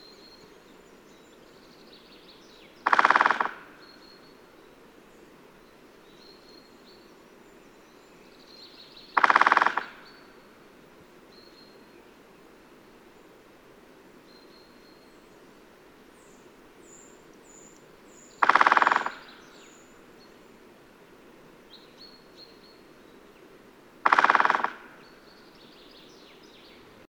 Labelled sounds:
Great Spotted Woodpecker (Dendrocopos major)
- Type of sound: drumming